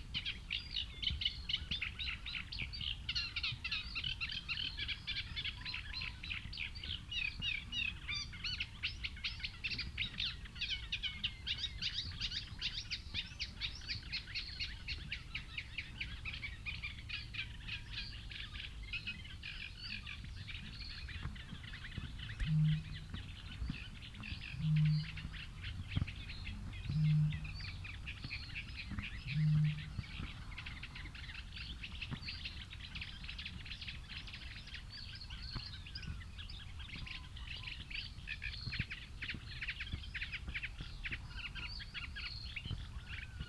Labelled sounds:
Eurasian Bittern (Botaurus stellaris)
- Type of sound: song